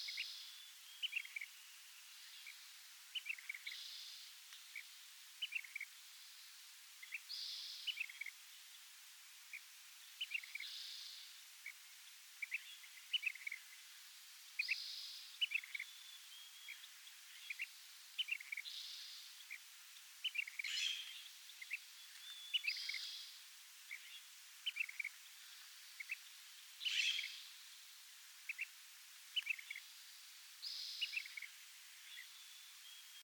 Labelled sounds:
Ash-throated Flycatcher (Myiarchus cinerascens)
- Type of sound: dawn song